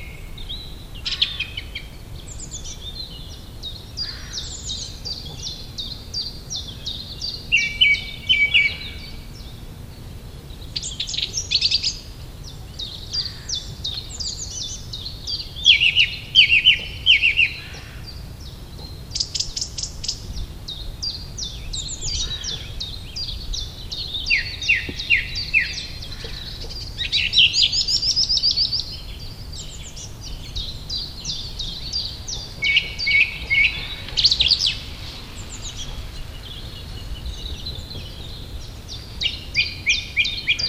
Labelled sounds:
Song Thrush (Turdus philomelos)
- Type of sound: song